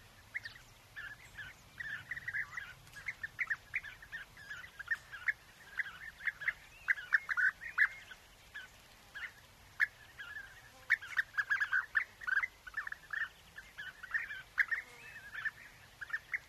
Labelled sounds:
European Bee-eater (Merops apiaster)